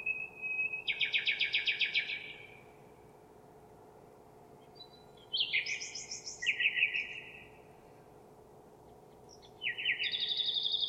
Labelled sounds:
Common Nightingale (Luscinia megarhynchos)
- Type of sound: song